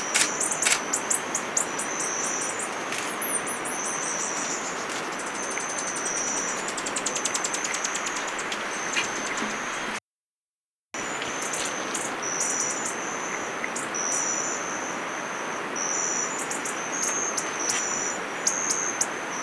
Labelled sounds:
Snowcap (Microchera albocoronata)
- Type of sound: call